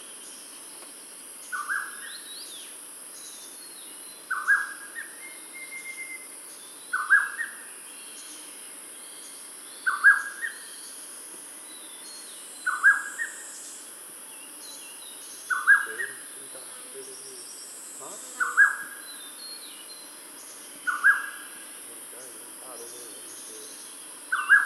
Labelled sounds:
Black-necklaced Scimitar Babbler (Erythrogenys erythrocnemis)
- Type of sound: song
- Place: Nanheng, Taiwan
- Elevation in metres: 1000
- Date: 2020-06-16 05:00